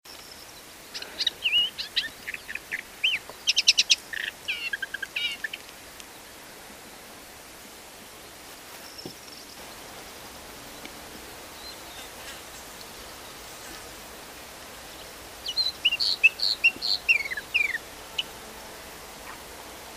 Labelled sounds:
Eastern Orphean Warbler (Curruca crassirostris)
- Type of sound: call, song
- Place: Badavut, Ayvalık, Turkey
- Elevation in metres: 10
- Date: 2012-04-07 11:45
- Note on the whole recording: Male singing from low growth unseen. High pass filtered. Recorded using home-made parabol made from an umbrella, I did not have time to position the mics properly on this recording